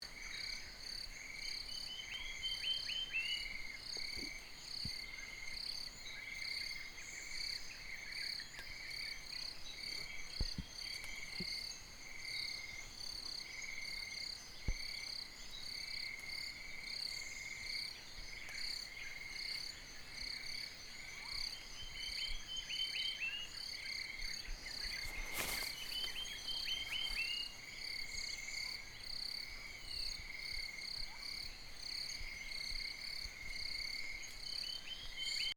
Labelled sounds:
Red-bellied Paradise Flycatcher (Terpsiphone rufiventer)
- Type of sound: call
- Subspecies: tricolor
- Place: Gran Caldera de Luba (Acampamento Norte y Senderos), Equatorial Guinea
- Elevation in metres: 1100
- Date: 2016-01-27 07:00
- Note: Bird singing in montane forest. eBird checklist